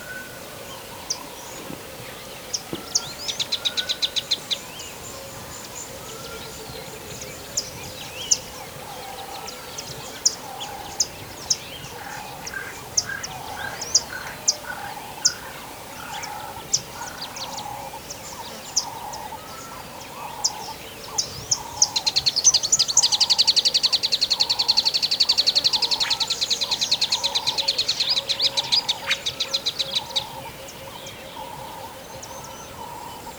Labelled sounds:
Beautiful Sunbird (Cinnyris pulchellus)
- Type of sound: call, song
- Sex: male
- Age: adult
- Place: Lambwe West (near Homa Bay), Lambwe, Homa Bay County, Kenya
- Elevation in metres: 1200
- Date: 2023-06-03 07:00